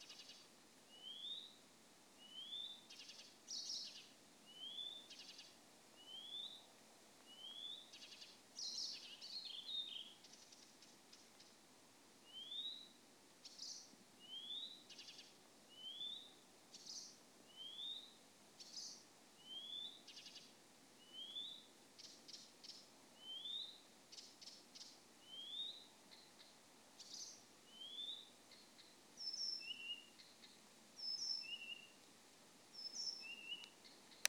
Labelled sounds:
Blyth's Reed Warbler (Acrocephalus dumetorum)
- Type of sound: song